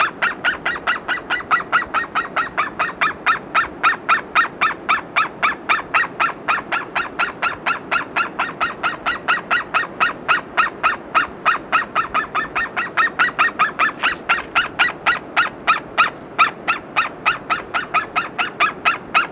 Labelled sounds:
Bearded Guan (Penelope barbata)